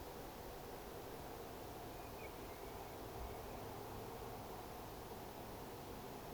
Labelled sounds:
European Golden Plover (Pluvialis apricaria)
- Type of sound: nocturnal flight call, song
- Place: Great Britain (near Ashton-in-Makerfield), Greater Manchester, England, United Kingdom
- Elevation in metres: 50
- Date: 2021-05-08 01:23
- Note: recorded on unattended Olympus LS-P4 in suburban garden